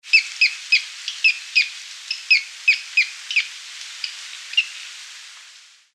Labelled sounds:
Juan Fernandez Tit-Tyrant (Anairetes fernandezianus)
- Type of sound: call
- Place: Robinson Crusoe, Juan Fernandez, Chile
- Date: 2005-11-28